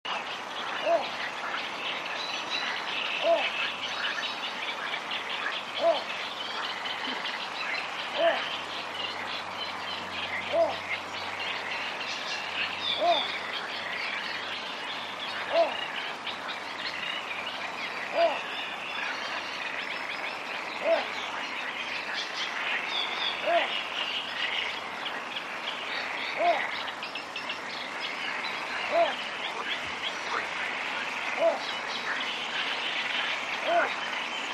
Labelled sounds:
Little Bittern (Ixobrychus minutus)
- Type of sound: song
- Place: Bogenseekette, Lietzengrabenniederung, Berlin, Germany
- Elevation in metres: 50
- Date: 2014-05-22 21:41